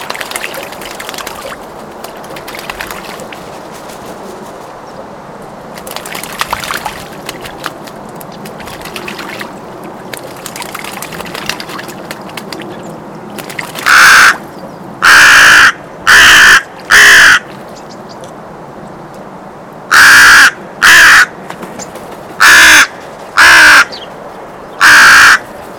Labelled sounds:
Hooded Crow (Corvus cornix)
- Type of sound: call